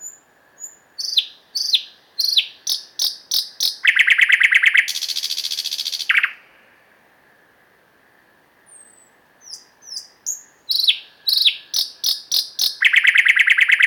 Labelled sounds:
Thrush Nightingale (Luscinia luscinia)
- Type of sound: song